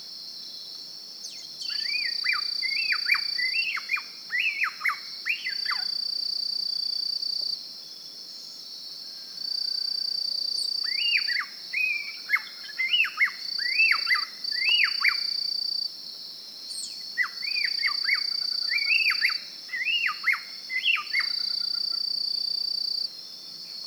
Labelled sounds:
Moustached Wren (Pheugopedius genibarbis)
- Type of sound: song